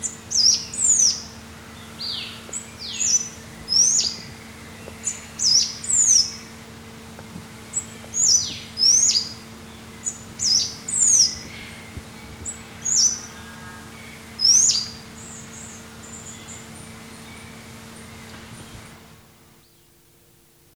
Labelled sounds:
White-naped Brushfinch (Atlapetes albinucha)
- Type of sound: song